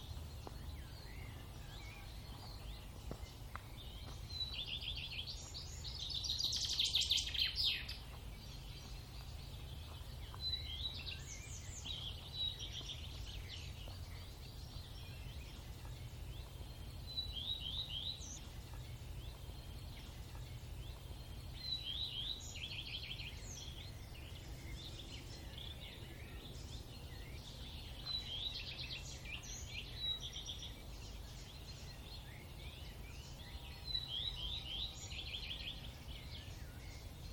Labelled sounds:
Common Redstart (Phoenicurus phoenicurus)